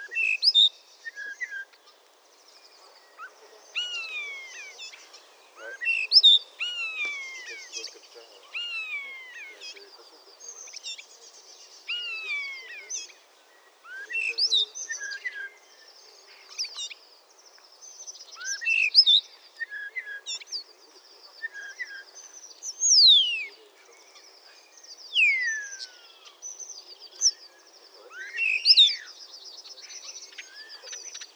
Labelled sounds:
Common Starling (Sturnus vulgaris)